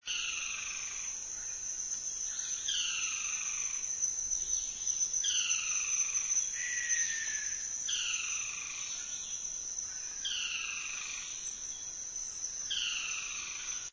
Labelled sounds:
Olive-backed Foliage-gleaner (Automolus infuscatus)
- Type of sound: alarm call
- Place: Manaus, Amazonas, Brazil
- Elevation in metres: 120
- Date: 2011-07-10 08:30